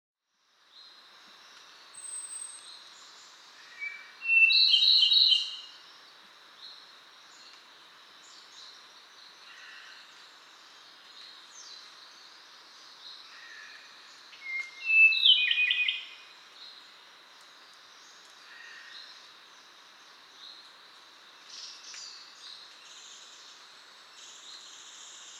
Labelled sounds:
Ryukyu Robin (Larvivora komadori)
- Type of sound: song
- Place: Amami forest, south-east part of Amami, Japan
- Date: 2015-05-30 6:00